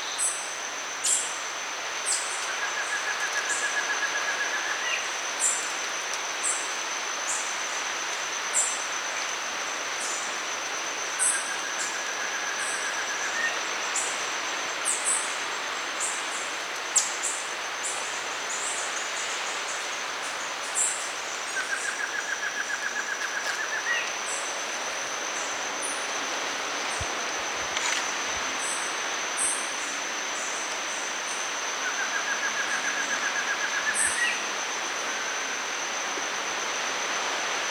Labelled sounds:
Black-crowned Antshrike (Thamnophilus atrinucha)
- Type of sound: song